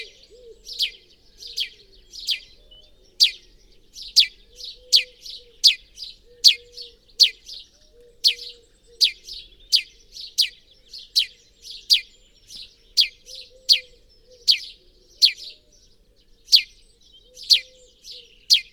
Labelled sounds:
House Sparrow (Passer domesticus)
- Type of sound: call
- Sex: male
- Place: Ryedale District (near Helperthorpe), North Yorkshire, England, United Kingdom
- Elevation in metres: 80
- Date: 2013-05-26 05:04